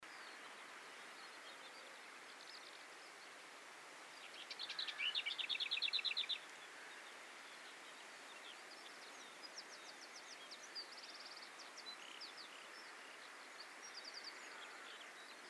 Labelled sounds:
Lesser Whitethroat (Curruca curruca)
- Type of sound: call, song, some calls, song snippet
- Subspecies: curruca
- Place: Muckleburgh Hill, nr Weybourne Camp, Kelling, Norfolk, England, United Kingdom
- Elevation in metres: 50
- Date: 2022-06-07 08:06